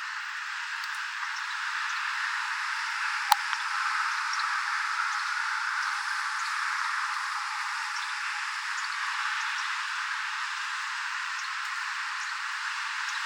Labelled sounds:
Yellowhammer (Emberiza citrinella)